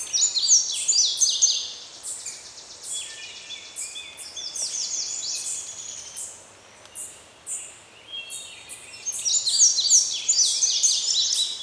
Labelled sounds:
Indigo Bunting (Passerina cyanea)
- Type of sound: song